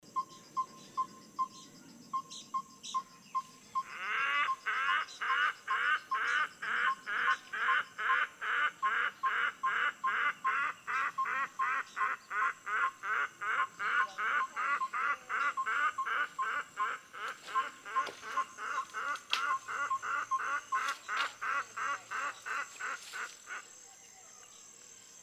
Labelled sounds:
Black-and-white-casqued Hornbill (Bycanistes subcylindricus)
- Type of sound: call
- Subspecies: subquadratus
- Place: Lagoon Ressort, Busoke Peninsula, East Mengo District, Uganda
- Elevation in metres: 1135
- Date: 2010-06-16 16:52